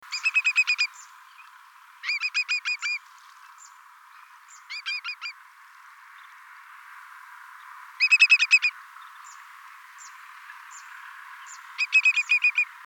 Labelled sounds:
Eurasian Whimbrel (Numenius phaeopus)
- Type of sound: flight call
- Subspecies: phaeopus
- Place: Penvénan, Cotes-d'Armor, Brittany, France
- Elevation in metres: 0
- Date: 2012-07-23 07:30